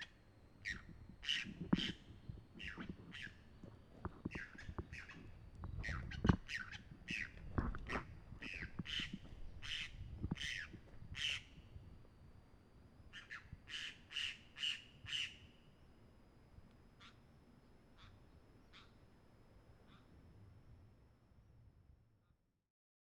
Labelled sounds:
White-throated Magpie-Jay (Calocitta formosa)
- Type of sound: call